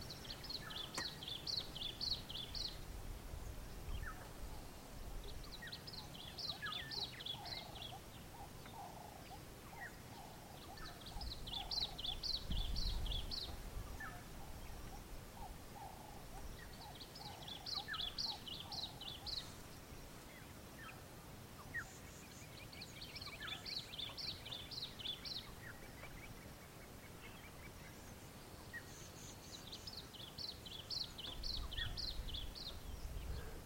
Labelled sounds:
Red-faced Crombec (Sylvietta whytii)
- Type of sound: song
- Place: Ol Pajeta Conservancy, Laikipia, Kenya
- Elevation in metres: 1800
- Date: 2015-05-02 10:00